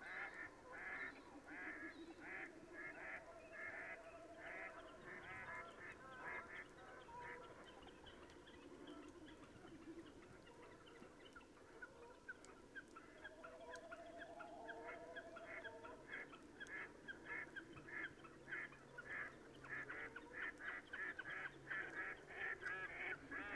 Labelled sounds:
Tawny Owl (Strix aluco)